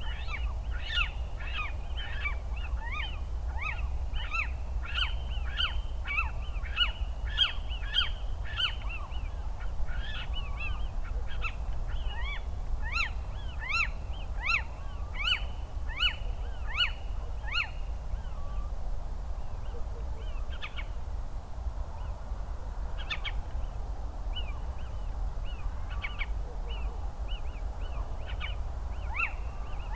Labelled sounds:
Little Owl (Athene noctua)
- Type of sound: call